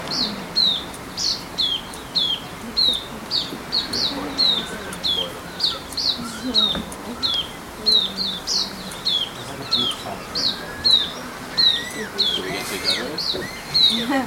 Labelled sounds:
Cape White-eye (Zosterops virens)
- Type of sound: song
- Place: Boulder's Beach, Simon's Town, South Africa
- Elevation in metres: 10
- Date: 2015-09-19 11:30